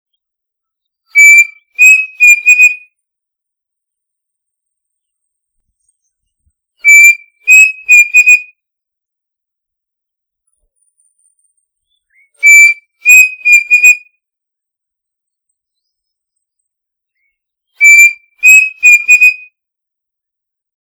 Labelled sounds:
Pavonine Cuckoo (Dromococcyx pavoninus)
- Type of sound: song
- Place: Pirajuí, Pirajuí, São Paulo, Brazil
- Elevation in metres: 460
- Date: 2015-08-30 06:29